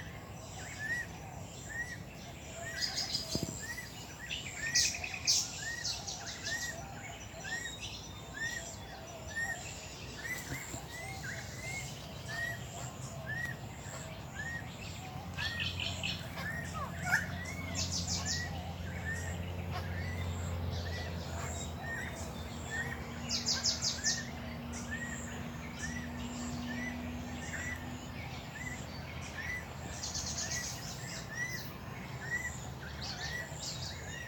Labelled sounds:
Helmeted Friarbird (Philemon buceroides)
- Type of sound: begging call